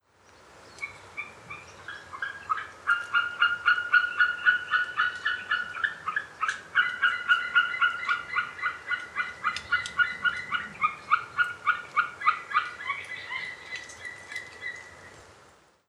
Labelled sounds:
White-tailed Eagle (Haliaeetus albicilla)
- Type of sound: call
- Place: Holmögadd, Västerbottens län, Sweden
- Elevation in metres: 0
- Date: 2022-09-28 08:00